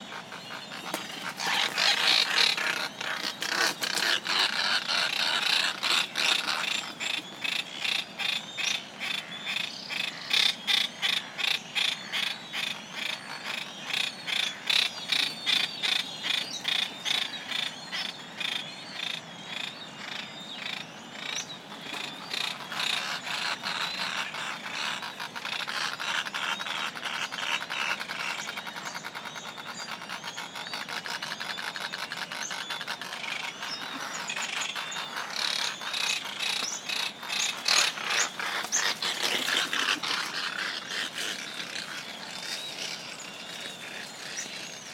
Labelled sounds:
Brown Noddy (Anous stolidus)
- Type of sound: call
- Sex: male
- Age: adult
- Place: Bird Island, Seychelles
- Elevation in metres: 0
- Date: 2018-09-18 09:30
- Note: aggression between 2 males by occupied nest site